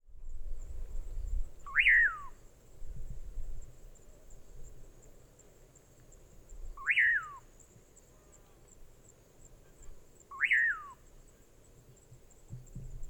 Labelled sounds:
Pauraque (Nyctidromus albicollis)
- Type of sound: call
- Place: Sisal, Hunucmá, Yucatán, Mexico
- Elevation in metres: 0
- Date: 2017-05-01 20:30
- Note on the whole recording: Recorder Microphone Parabolic Stereo Ornitronik and zoom h4n